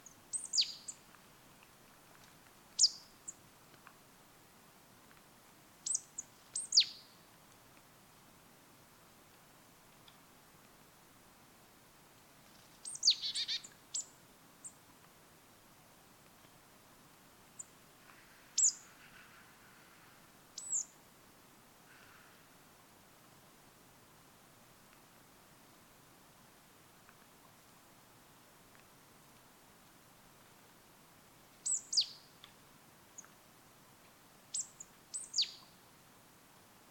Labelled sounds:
Marsh Tit (Poecile palustris)
- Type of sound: call
- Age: adult
- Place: Biebrza NP, Gmina Goniądz, Powiat moniecki, podlaskie, Poland
- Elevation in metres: 110
- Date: 2020-01-16 12:30
- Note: 3 birds feeding on hop, the same as XC541871